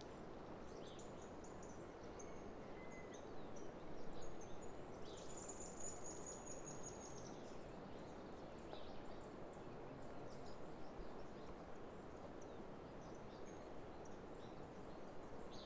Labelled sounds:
Ash-browed Spinetail (Cranioleuca curtata)
- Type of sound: song